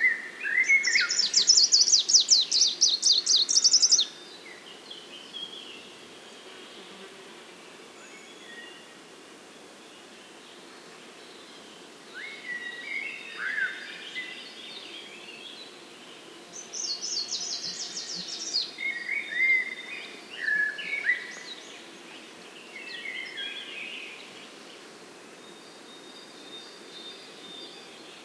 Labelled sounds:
Greenish Warbler (Phylloscopus trochiloides)
- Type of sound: song